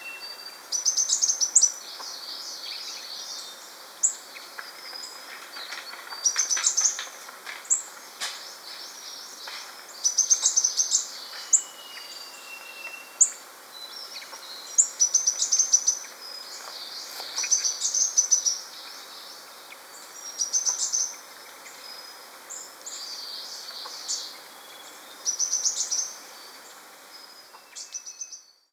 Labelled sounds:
Green-tailed Sunbird (Aethopyga nipalensis)
- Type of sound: call